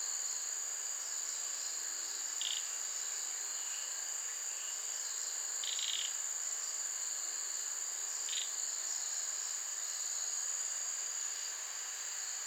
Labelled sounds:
Yellow-rumped Flycatcher (Ficedula zanthopygia)
- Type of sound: call